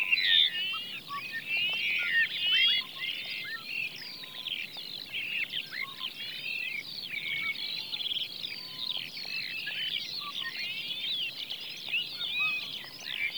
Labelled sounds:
Dupont's Lark (Chersophilus duponti)